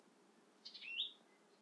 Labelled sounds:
Icterine Warbler (Hippolais icterina)
- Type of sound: call
- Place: Oder-Spree (near Storkow (Mark)), Brandenburg, Germany
- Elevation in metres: 40
- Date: 2020-07-25 06:39